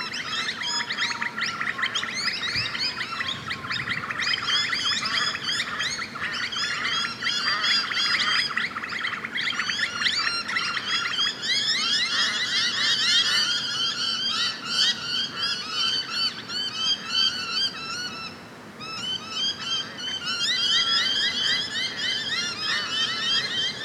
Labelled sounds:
Noisy Miner (Manorina melanocephala)
- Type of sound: call